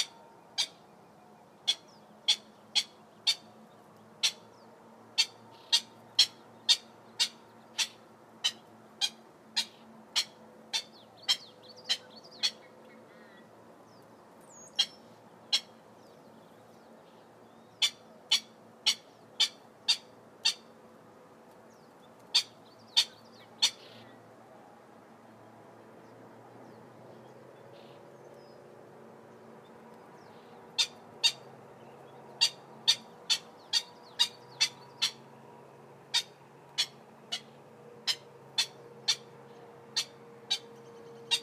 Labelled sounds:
Ridgway's Rail (Rallus obsoletus)
- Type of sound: call